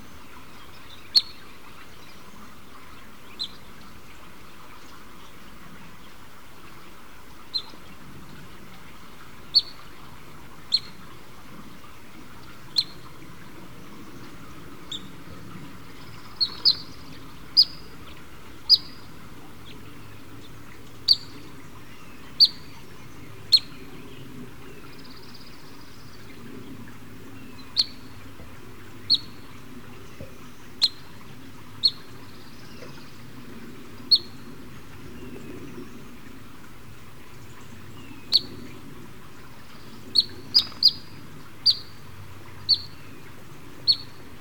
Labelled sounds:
Black Phoebe (Sayornis nigricans)
- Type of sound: call